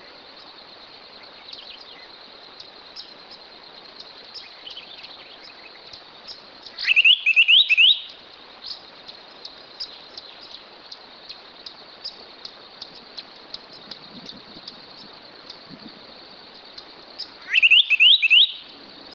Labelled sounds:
Helmeted Manakin (Antilophia galeata)
- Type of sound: song